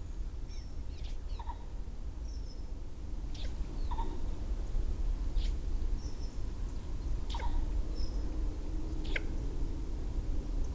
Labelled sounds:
Common Pheasant (Phasianus colchicus)
- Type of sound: call